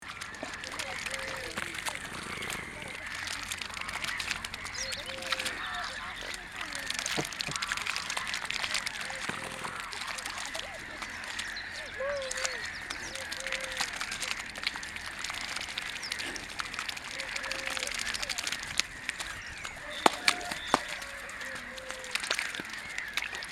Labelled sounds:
Mute Swan (Cygnus olor)
- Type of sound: call
- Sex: female, male
- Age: adult
- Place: Medyn, Pidvolochys'kyi district, Ternopil's'ka oblast, Ukraine
- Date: 2021-04-18 18:13